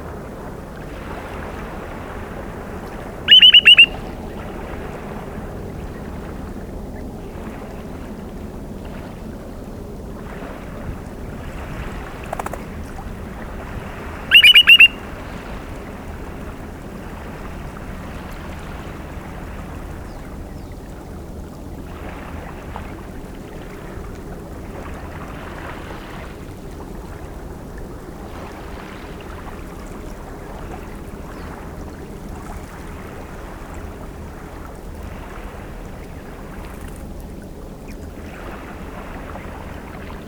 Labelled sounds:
Terek Sandpiper (Xenus cinereus)
- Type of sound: call